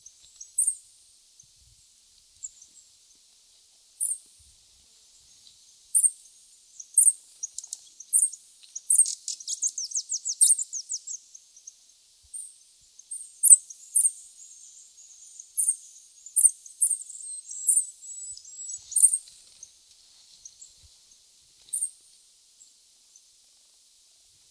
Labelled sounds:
Masked Flowerpiercer (Diglossa cyanea)
- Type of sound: call
- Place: Manu road high, Peru
- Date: 2009-07-19 08:30
- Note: ID certainty 100%. (Archiv. tape 541 side A track 75 seq. A)